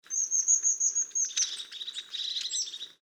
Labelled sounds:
European Crested Tit (Lophophanes cristatus)
- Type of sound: alarm call, flight call
- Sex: female, male
- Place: Marcinkonių seniūnija (near Marcinkonys), Varėnos rajono savivaldybė, Alytaus apskritis, Lithuania
- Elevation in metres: 140
- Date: 2020-01-05 13:00
- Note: Male in the foreground and female in the background Snow failing